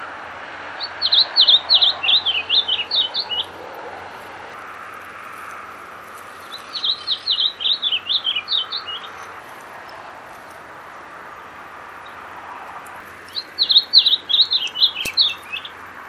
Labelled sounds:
Southern Yellowthroat (Geothlypis velata)
- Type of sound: song
- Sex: male
- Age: adult
- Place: Setor Samambaia, mata seca, perto da UFG-Agronomia, Goiânia-Goiás, Brazil
- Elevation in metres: 750
- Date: 2021-08-06 6:45